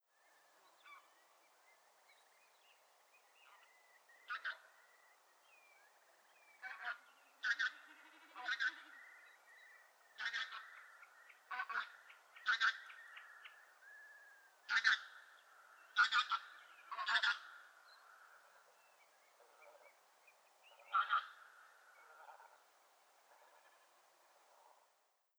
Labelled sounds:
Taiga Bean Goose (Anser fabalis)
- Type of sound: call
- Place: Väster-Stormyran, Lycksele, Västerbottens, Sweden
- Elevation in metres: 460
- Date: 2019-06-11 23:30